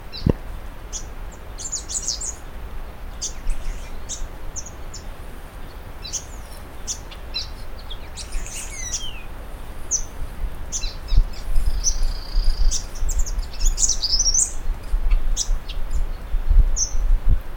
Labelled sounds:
Brown-capped Weaver (Ploceus insignis)
- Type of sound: masl approx call
- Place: Castle Lodge Mount Kenya, Kenya
- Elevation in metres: 2100
- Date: 2023-04-03 15:30